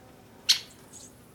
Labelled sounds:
Great Spotted Woodpecker (Dendrocopos major)
- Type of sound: call
- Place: Gmina Krzemieniewo (near Bojanice), leszczyński, Wielkopolskie, Poland
- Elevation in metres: 100
- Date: 2022-07-21 18:41
- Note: Small orchard in a village. Just after landing on an apple tree. Left recorder Zoom H5 + Sennheiser MKE 600. No edit